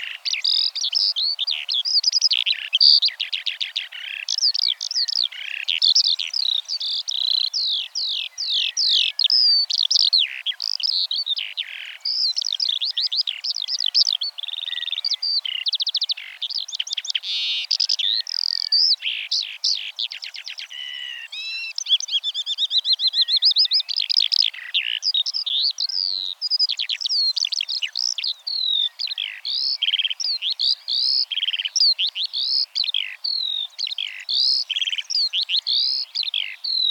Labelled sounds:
Eurasian Skylark (Alauda arvensis)
- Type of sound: song